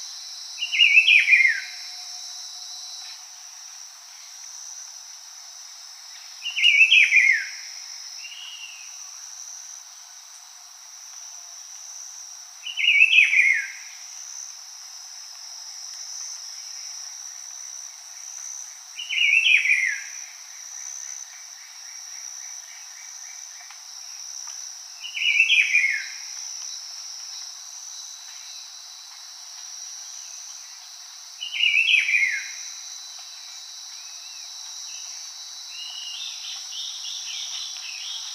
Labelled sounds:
Rufous-browed Peppershrike (Cyclarhis gujanensis)
- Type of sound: song